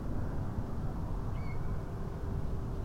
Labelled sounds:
European Golden Plover (Pluvialis apricaria)
- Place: Cassen, Landes, Nouvelle-Aquitaine, France
- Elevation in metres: 50
- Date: 2020-11-05 01:00
- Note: raw